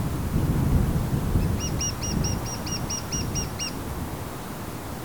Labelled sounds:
Lesser Spotted Woodpecker (Dryobates minor)
- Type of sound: song
- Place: Leusden, Leusden, Utrecht, Netherlands
- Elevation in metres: 10
- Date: 2019-02-23 11:15